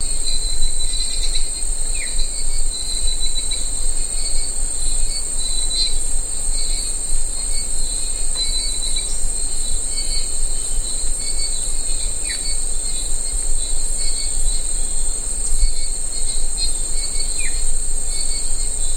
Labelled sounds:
Dagua Thrush (Turdus daguae)
- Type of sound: call
- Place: Playa de Oro, Esmeraldas, Ecuador
- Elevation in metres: 250
- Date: 2010-06-25 17:58
- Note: single call note at 2sec, 12 and 17 sec